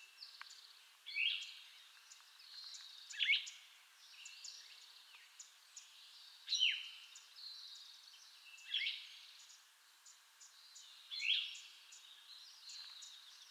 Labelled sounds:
Plumbeous Vireo (Vireo plumbeus)
- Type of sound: song